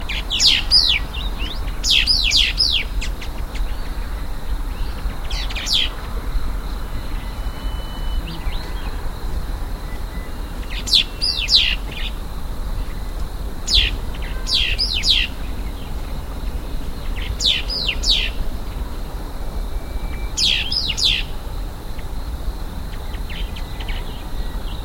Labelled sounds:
White-browed Laughingthrush (Pterorhinus sannio)
- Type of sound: call
- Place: Hunan province, Yueyang, Yunxi, China
- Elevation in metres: 50
- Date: 2010-06-10